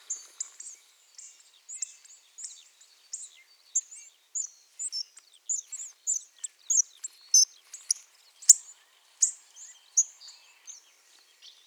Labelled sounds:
Hawfinch (Coccothraustes coccothraustes)
- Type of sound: alarm call, call, flight call
- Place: Włodawa (near Wlodawa), włodawski, lubelskie, Poland
- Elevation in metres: 170
- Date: 2019-03-20 09:00